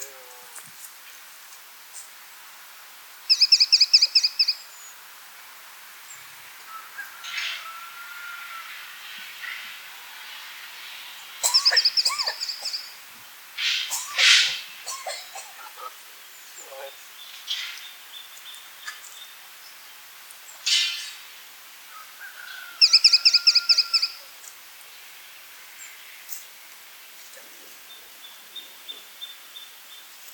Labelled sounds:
Chinese Sparrowhawk (Accipiter soloensis)
- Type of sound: call
- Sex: male
- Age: adult
- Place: Proyek Rest Area Jatiayu, Gunung Kidul Regency, Special Region of Yogyakarta, Indonesia
- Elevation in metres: 220
- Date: 2022-01-30 15:30
- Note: High pass filter at 1.5 kHz, amplified to -3dB. Zoom H5 with SGH-6 Capsule. One bird was seen calling from teakwood plantation. A couple of bird was seen being aggressive toward resident Crested Serpent Eagle the next day. Sign of breeding in wintering ground?